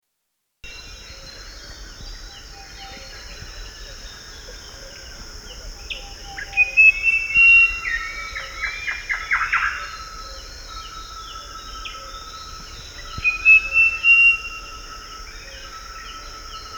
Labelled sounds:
Western Nicator (Nicator chloris)
- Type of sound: song
- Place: Semuliki Forest NP, Uganda
- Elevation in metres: 600
- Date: 2009-08-04 07:00